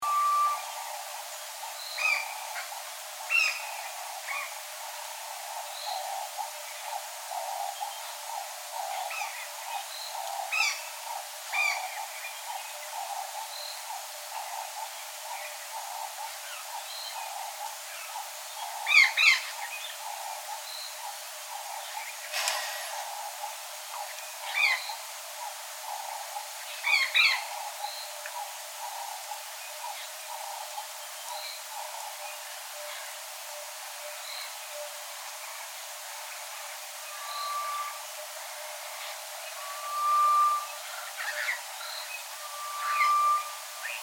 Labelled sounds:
Southern White-crowned Shrike (Eurocephalus anguitimens)
- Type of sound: call
- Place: Hoedspruit, South Africa
- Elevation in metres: 550
- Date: 2020-04-05 06:00